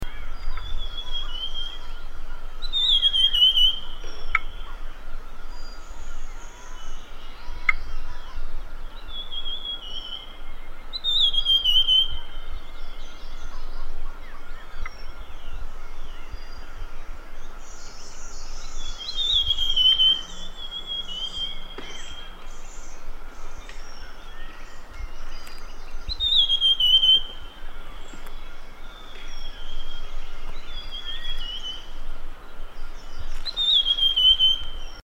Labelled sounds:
Beautiful Sibia (Heterophasia pulchella)
- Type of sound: song
- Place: Eaglenest Wildlife Sanctuary, Arunachal Pradesh, India
- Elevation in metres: 2200
- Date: 2011-04-17 12:00